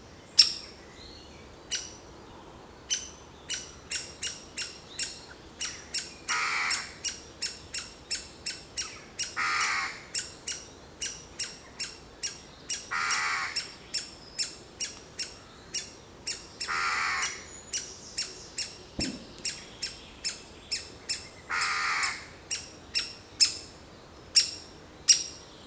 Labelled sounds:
Great Spotted Woodpecker (Dendrocopos major)